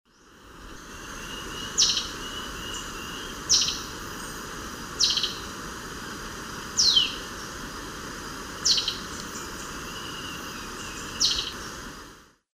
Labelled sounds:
Fulvous Shrike-Tanager (Lanio fulvus)
- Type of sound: alarm call, call
- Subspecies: peruvianus
- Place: Napo: Narupa, Ecuador
- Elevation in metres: 1200